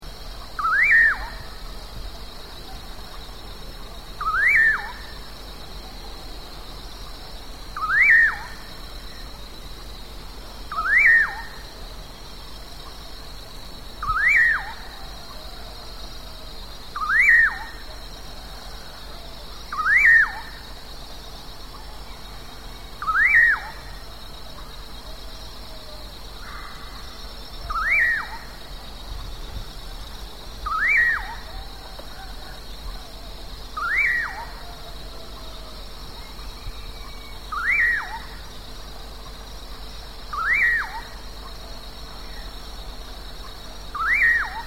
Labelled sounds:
Pauraque (Nyctidromus albicollis)
- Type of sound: song
- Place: Buena Vista, Santa Cruz, Bolivia
- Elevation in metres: 325
- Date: 1992-08-24